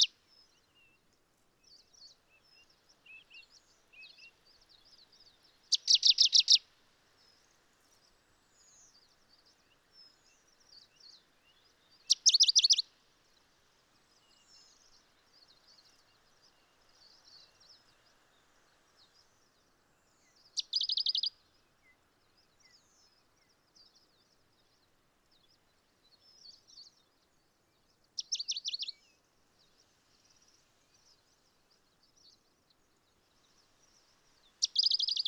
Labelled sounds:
Tickell's Leaf Warbler (Phylloscopus affinis)
- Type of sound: song